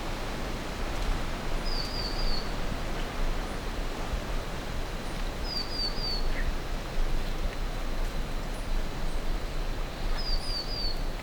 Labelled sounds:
Scrub Euphonia (Euphonia affinis)
- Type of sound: song
- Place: Cayo; Moonracer Farm, Belize
- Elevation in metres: 285
- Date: 2016-05-12 11:00
- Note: From treetop. Field Number: BZ2016 JRS 081